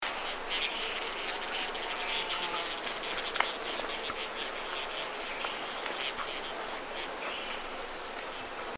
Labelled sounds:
Chestnut-collared Swift (Streptoprocne rutila)
- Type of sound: flight call
- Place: Quetzal Camp, El Triunfo, Chiapas, Mexico
- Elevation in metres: 2000
- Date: 2015-03-14 17:52